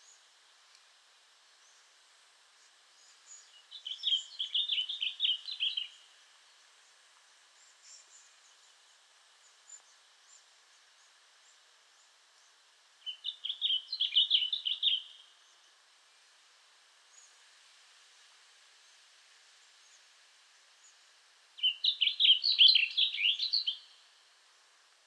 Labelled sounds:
Blue Grosbeak (Passerina caerulea)
- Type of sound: song